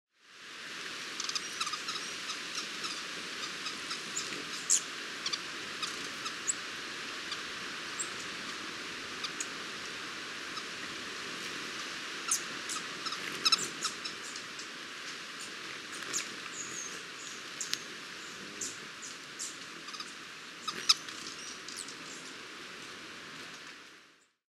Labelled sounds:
Rufous-tailed Hummingbird (Amazilia tzacatl)
- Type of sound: call
- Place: Cerro Azul area, Panama
- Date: 2015-02-23 9:00